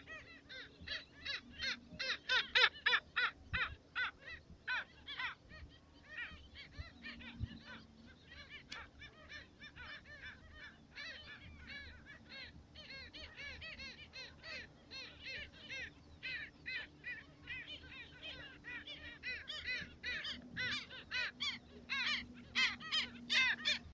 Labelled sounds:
Black Skimmer (Rynchops niger)